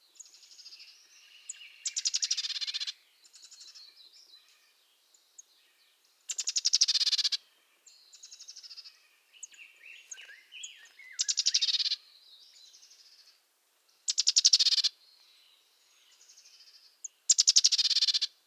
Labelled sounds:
Bridled Titmouse (Baeolophus wollweberi)